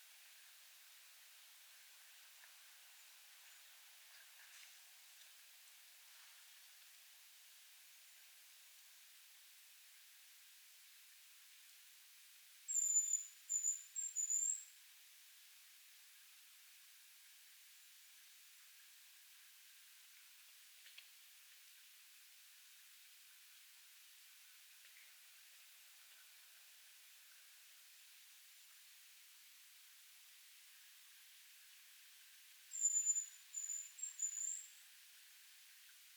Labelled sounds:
Hazel Grouse (Tetrastes bonasia)
- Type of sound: song